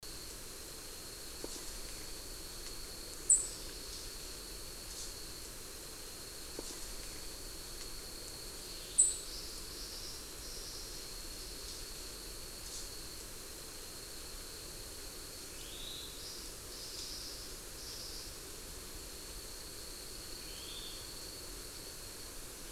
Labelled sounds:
Siberian Thrush (Geokichla sibirica)
- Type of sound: call, flight call
- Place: Partridge trail, Bach Ma National Park, Vietnam
- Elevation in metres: 450
- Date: 2017-02-16 12:04
- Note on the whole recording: Bird initially sitting some 60m away, eventually flying off overhead